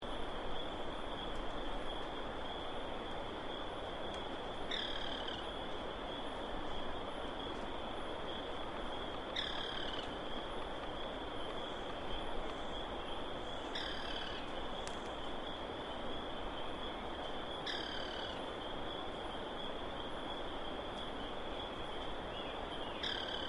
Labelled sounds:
Collared Trogon (Trogon collaris)
- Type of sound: call
- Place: SFF Otun-Quimbaya, Risaralda, Colombia
- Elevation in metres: 1875
- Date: 2011-02-05 14:07
- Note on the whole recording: whiny purr calls from a solitary adult female